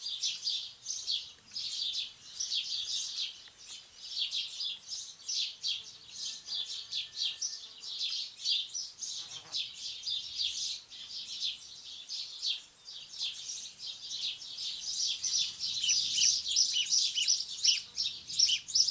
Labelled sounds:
House Sparrow (Passer domesticus)